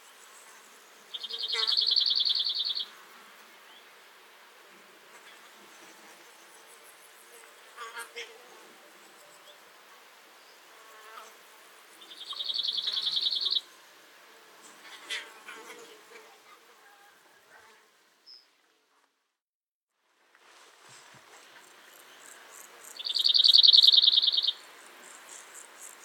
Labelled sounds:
Cirl Bunting (Emberiza cirlus)
- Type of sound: song